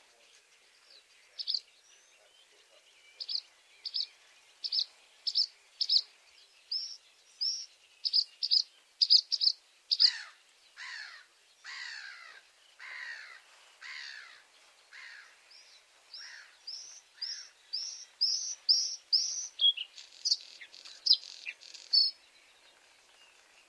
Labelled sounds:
Bluethroat (Luscinia svecica)
- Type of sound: song